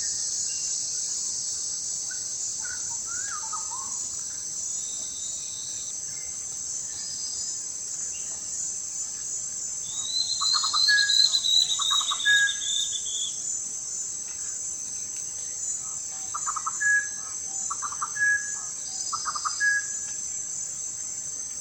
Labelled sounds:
Spotted Antbird (Hylophylax naevioides)
- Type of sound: song